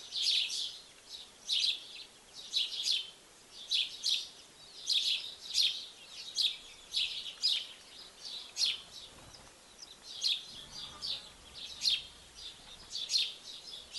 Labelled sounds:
House Sparrow (Passer domesticus)